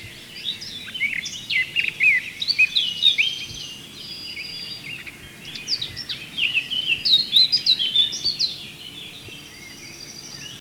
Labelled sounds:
Eurasian Blackcap (Sylvia atricapilla)
- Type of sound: song